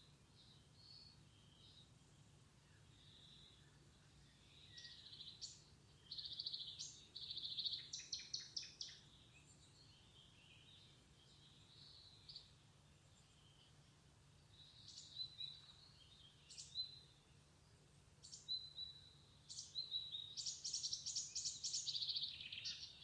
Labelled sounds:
Marsh Warbler (Acrocephalus palustris)
- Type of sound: song